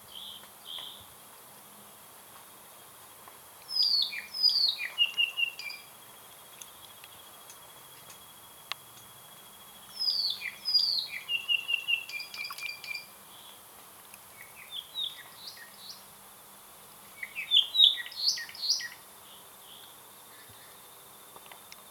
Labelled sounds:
Apapane (Himatione sanguinea)
- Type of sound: song